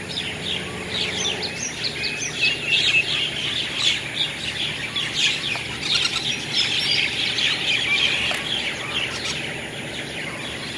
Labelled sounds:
Jungle Myna (Acridotheres fuscus)
- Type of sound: call, flight call
- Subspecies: torquatus
- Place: Kuala Gula, Krian, Perak, Malaysia
- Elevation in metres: 0
- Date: 2013-09-02 08:30
- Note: labeled incorrectly in the MP3 tag these were Jungle Mynas not Javan